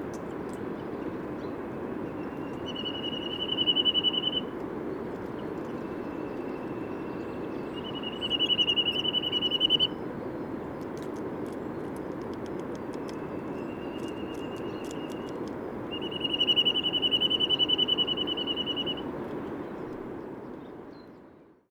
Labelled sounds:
Corsican Nuthatch (Sitta whiteheadi)